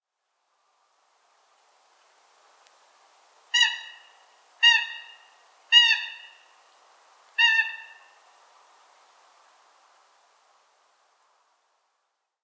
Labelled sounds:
Eurasian Coot (Fulica atra)
- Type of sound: flight call
- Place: Arnhem, Arnhem, Gelderland, Netherlands
- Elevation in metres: 10
- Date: 2019-02-14 03:27